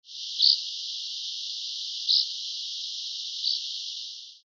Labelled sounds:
Chilean Swallow (Tachycineta leucopyga)
- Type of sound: song
- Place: PN Lanin-Lago Tromen, Neuquen, Argentina
- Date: 2004-08-02